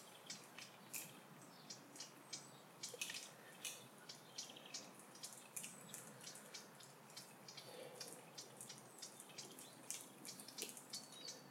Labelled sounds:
Eurasian Blackcap (Sylvia atricapilla)
- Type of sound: call